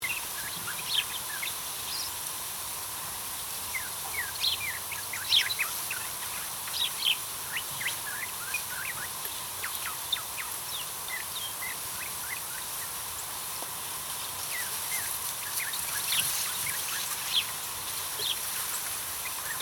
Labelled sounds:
Northern Cardinal (Cardinalis cardinalis)
- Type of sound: subsong
- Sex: male
- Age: adult
- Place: 10043 Sayersbrook Road, Washington County, Missouri, United States
- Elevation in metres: 280
- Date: 2021-01-22 12:30
- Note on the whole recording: About 10m away in shrubs in grassy yard. Extended twittering, apparent sub song. Elements of typical song can be heard throughout, although slightly slurred. The bird was barely moving its bill but I could see its throat and tail moving as it sang